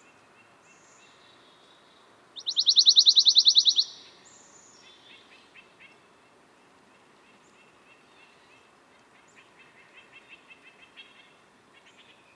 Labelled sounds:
Pine Warbler (Setophaga pinus)
- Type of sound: song